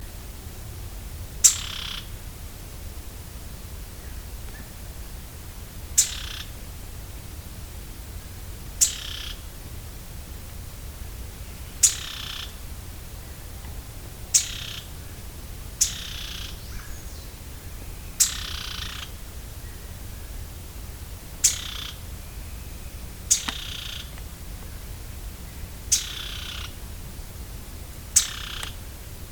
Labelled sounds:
Rufous-capped Spinetail (Synallaxis ruficapilla)
- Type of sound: song
- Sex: male
- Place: Siderópolis, Santa Catarina state, Brazil
- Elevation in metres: 180
- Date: 2014-08-09 10:00